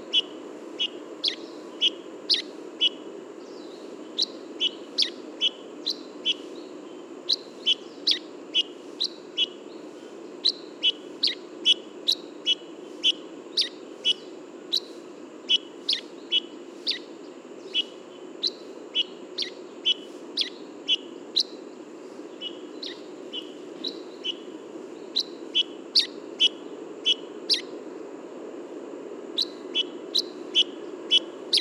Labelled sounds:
Black Bulbul (Hypsipetes leucocephalus)